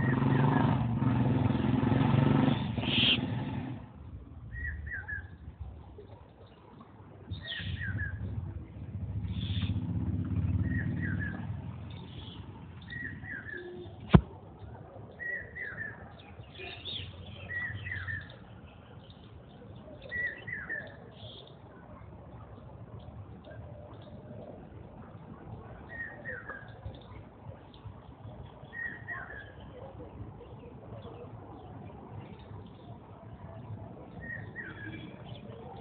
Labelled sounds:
Common Hawk-Cuckoo (Hierococcyx varius)
- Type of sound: call